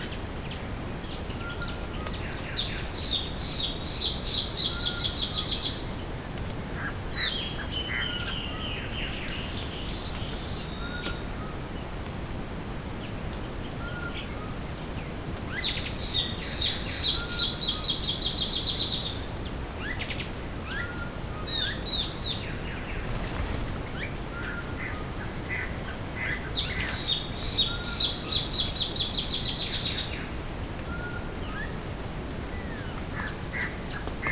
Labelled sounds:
Striated Antbird (Drymophila devillei)
- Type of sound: song